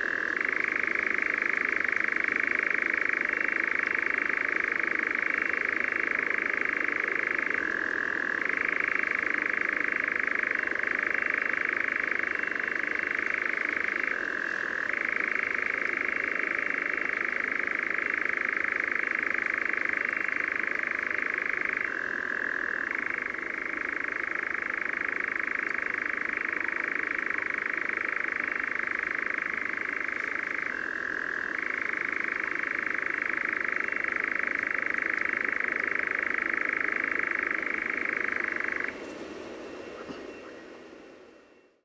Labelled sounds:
European Nightjar (Caprimulgus europaeus)
- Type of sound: song